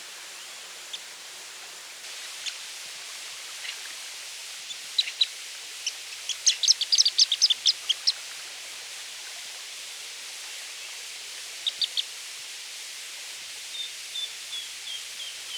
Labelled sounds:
River Tyrannulet (Serpophaga hypoleuca)